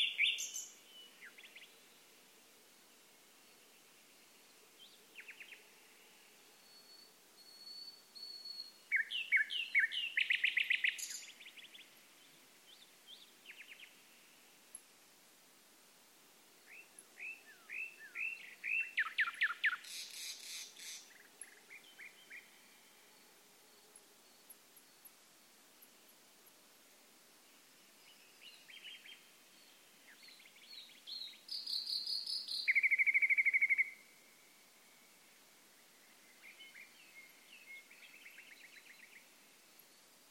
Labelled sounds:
Common Nightingale (Luscinia megarhynchos)
- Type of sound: song